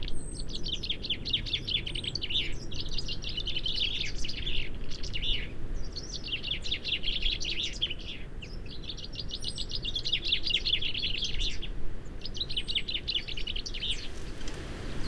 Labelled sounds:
Common Chaffinch (Fringilla coelebs)